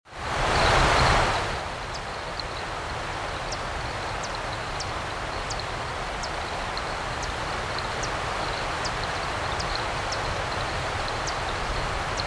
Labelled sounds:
Sparkling Violetear (Colibri coruscans)
- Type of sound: call
- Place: Área La Ceja/Toche, Colombia
- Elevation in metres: 2800
- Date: 1998-06-08